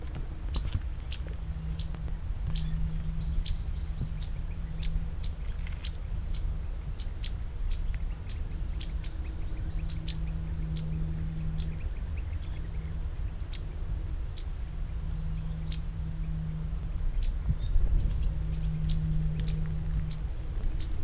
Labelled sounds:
Cetti's Warbler (Cettia cetti)
- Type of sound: alarm call
- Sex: female, male
- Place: L'Alt Empordà (near Castelló d'Empúries), Girona, Catalunya, Spain
- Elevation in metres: 0
- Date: 2015-08-01 11:00